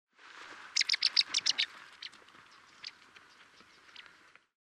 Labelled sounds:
African Pipit (Anthus cinnamomeus)
- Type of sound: call
- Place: Lake Ziway, Ethiopia
- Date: 2015-12-18 11:00